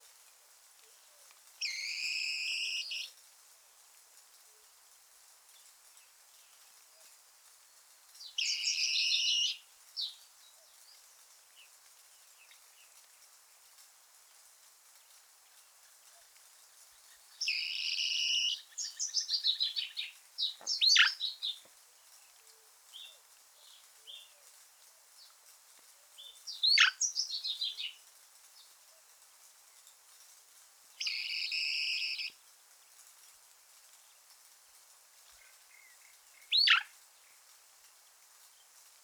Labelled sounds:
Small-headed Elaenia (Elaenia sordida)
- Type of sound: call
- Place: São Bernardo do Campo, São Bernardo do Campo, São Paulo, Brazil
- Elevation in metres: 750
- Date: 2018-11-07 08:00